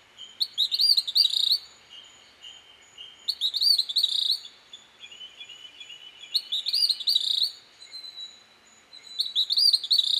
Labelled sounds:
Grey Kingbird (Tyrannus dominicensis)
- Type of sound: dawn song